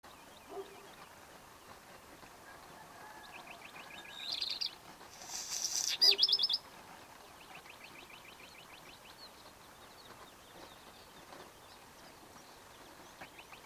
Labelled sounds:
Black Redstart (Phoenicurus ochruros)
- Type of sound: song
- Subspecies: ochruros
- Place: Büzeyir, Lerik, Ardabil Province, Azerbaijan
- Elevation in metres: 1500
- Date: 2019-04-12 05:30